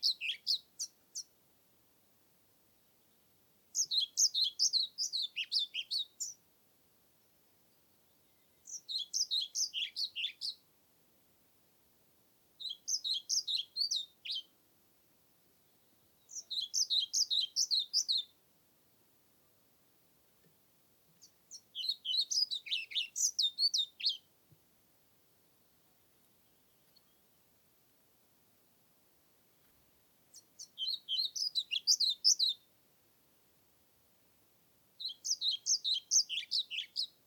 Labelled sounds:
European Pied Flycatcher (Ficedula hypoleuca)
- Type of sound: song